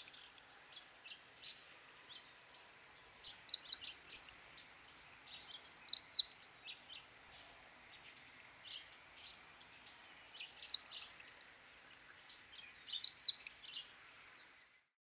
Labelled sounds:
Black Phoebe (Sayornis nigricans)
- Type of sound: song